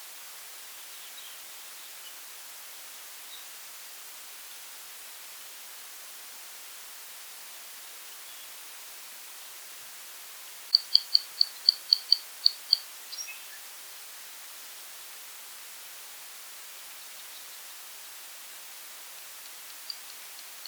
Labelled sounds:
Yellow Rail (Coturnicops noveboracensis)
- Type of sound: call
- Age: adult
- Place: State Line, California side, Goose lake, Modoc Co., United States
- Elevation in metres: 1400
- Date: 2020-06-23 17:00
- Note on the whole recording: ATR 6550 mic Tascam Dr-05 Audacity